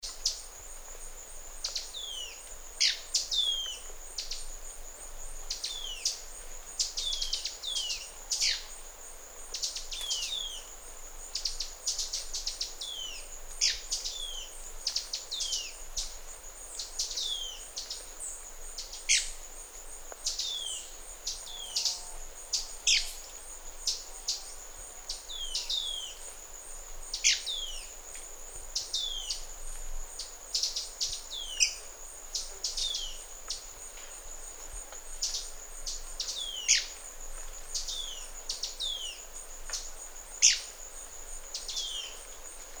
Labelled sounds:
Black-throated Antbird (Myrmophylax atrothorax)
- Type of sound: chamado
- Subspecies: melanura
- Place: Mutum - Transecto 8 - MD, Porto Velho-RO, Rondônia, Brazil
- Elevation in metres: 100
- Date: 2015-10-27 10:45
- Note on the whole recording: habitat:Amazônia - Campinarana; recorder:Sony PCM-M10; microphone:Sennheiser ME-066; volume setting:??; weather:Nublado